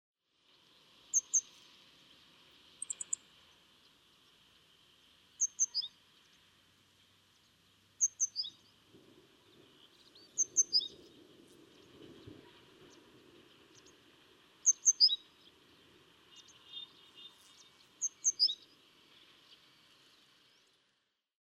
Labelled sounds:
Meadow Bunting (Emberiza cioides)
- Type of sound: song
- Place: Outskirts of Gonghe, Qinghai, China
- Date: 2019-07-10 17:30